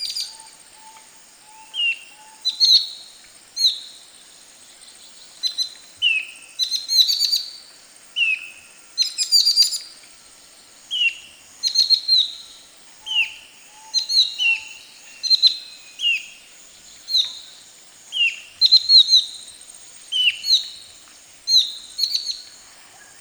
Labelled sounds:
Red-billed Pied Tanager (Lamprospiza melanoleuca)
- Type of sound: song